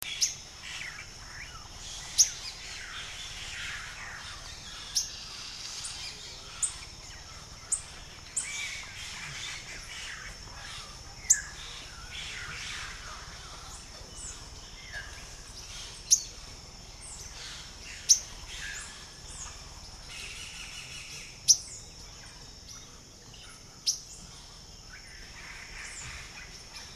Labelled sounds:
Silver-beaked Tanager (Ramphocelus carbo)
- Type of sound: call
- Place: Explorer's Inn, Tambopata, Peru
- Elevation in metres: 100